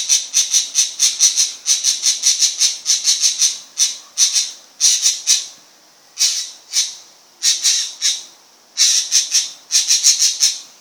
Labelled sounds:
Bushy-crested Jay (Cyanocorax melanocyaneus)